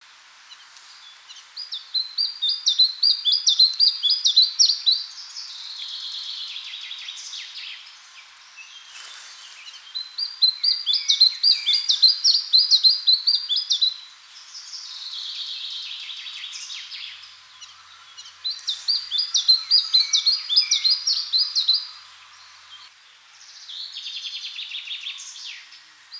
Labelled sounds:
Common Chiffchaff (Phylloscopus collybita)
- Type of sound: song
- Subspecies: tristis
- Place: Hel, pucki, pomorskie, Poland
- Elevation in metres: 0
- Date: 2019-06-01 10:30
- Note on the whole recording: bird discoverd by Mikołaj Koss